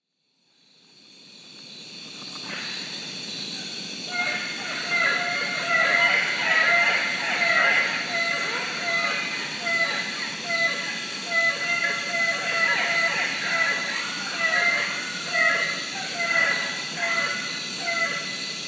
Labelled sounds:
Blue-backed Parrot (Tanygnathus sumatranus)
- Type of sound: call, song
- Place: Sulawesi: Tangkoko lowlands, Indonesia
- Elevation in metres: 30
- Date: 2018-05-04 22:30